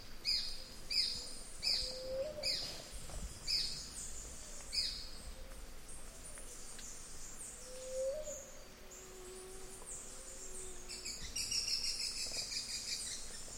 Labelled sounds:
Azuero Dove (Leptotila battyi)
- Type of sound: song
- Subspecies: battyi
- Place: Cerro Equis Trail, Coiba Island, Coiba National Park, Veraguas, Panama
- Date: 2009-06-24